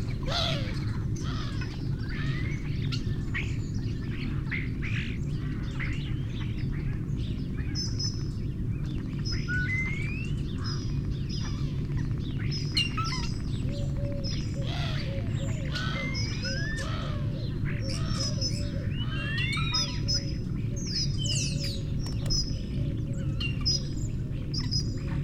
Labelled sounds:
Common Starling (Sturnus vulgaris)